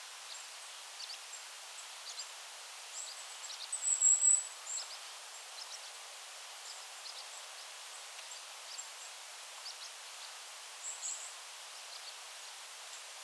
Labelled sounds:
Goldcrest (Regulus regulus)